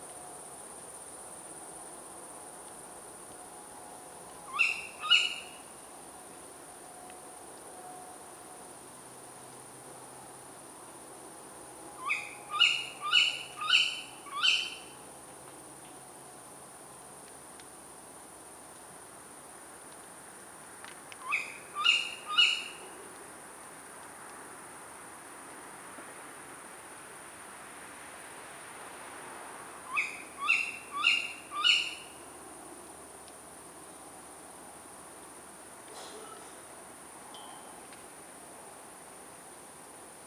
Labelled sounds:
Tawny Owl (Strix aluco)
- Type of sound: call